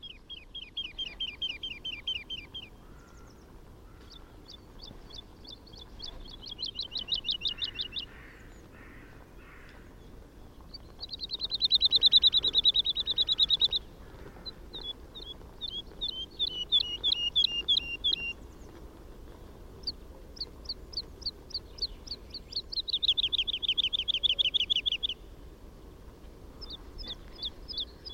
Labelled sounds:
Woodlark (Lullula arborea)
- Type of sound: song
- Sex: male
- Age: adult
- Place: Sillnäs, Sölvesborg Municipality, Blekinge län, Sweden
- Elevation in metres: 10
- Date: 2022-03-19 14:00